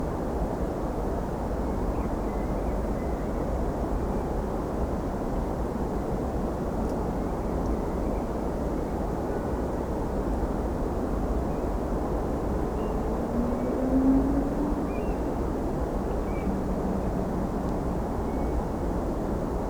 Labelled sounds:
Eurasian Stone-curlew (Burhinus oedicnemus)
- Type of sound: flight call, nocturnal flight call
- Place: Cimetière du Père Lachaise, France
- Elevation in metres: 90
- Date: 2020-03-23 20:29